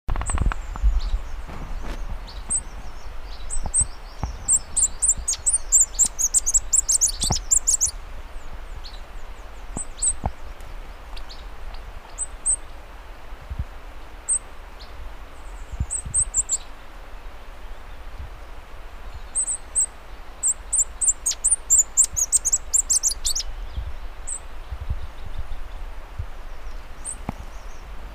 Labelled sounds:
Black-headed Hemispingus (Pseudospingus verticalis)
- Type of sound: song
- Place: Las Picotas, vereda Angosturas, California, Santander, Colombia
- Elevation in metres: 3500
- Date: 2009-06-16 05:30